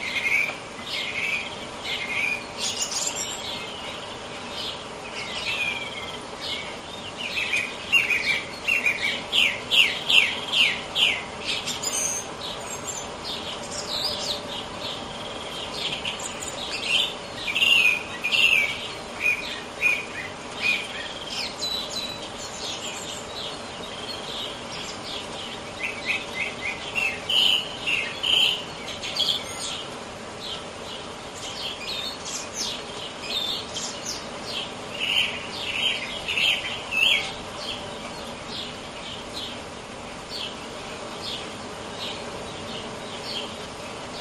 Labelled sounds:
Song Thrush (Turdus philomelos)
- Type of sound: song